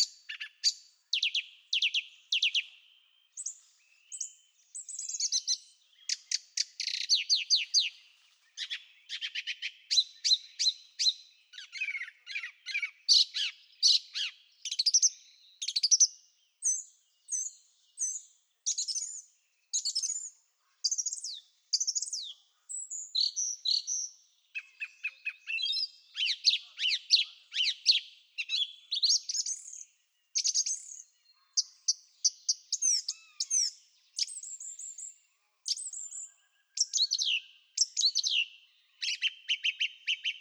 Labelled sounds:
Song Thrush (Turdus philomelos)
- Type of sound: song